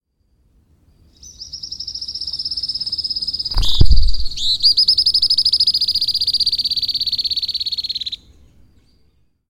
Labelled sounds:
Grey Elaenia (Myiopagis caniceps)
- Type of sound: alarm call
- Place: Goiânia, Goiânia, Goiás, Brazil
- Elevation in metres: 750
- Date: 2022-05-12 07:00